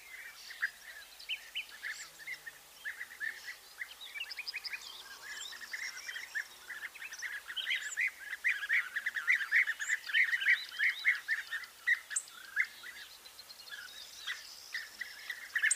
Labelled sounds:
European Bee-eater (Merops apiaster)